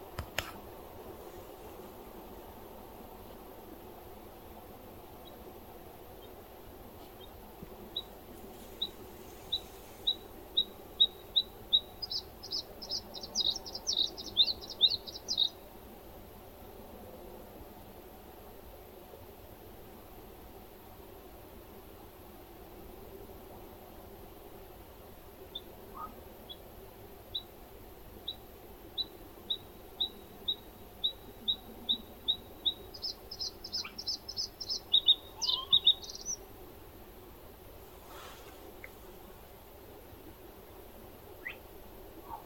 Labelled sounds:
Bluethroat (Luscinia svecica)
- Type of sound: song